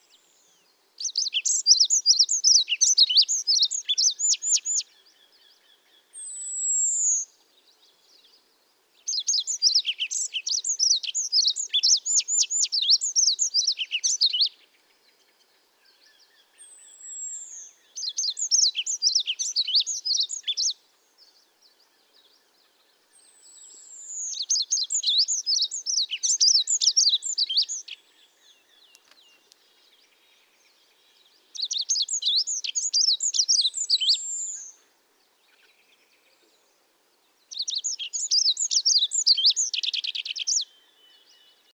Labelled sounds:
Olive-backed Pipit (Anthus hodgsoni)
- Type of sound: song